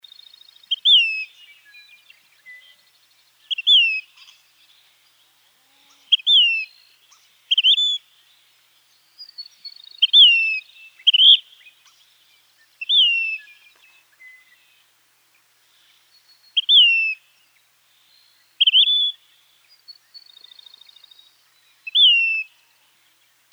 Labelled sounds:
Say's Phoebe (Sayornis saya)
- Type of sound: song
- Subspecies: saya
- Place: Old Post No. 43 (near Fir Mountain), Division No. 3, Saskatchewan, Canada
- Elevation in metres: 850
- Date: 2014-06-08 06:53